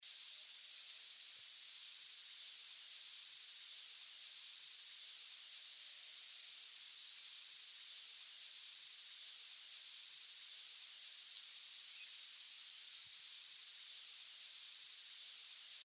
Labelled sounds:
Foothill Stipplethroat (Epinecrophylla spodionota)
- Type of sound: song
- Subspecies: sororia
- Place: Quebrada Mishquiyacu, Moyobamba, Peru
- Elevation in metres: 1600
- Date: 2010-12-24